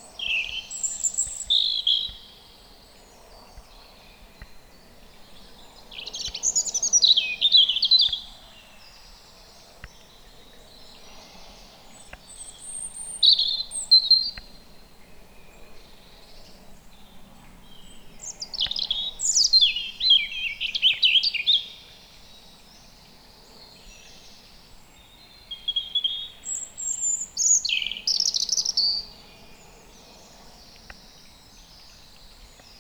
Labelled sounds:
European Robin (Erithacus rubecula)
- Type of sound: song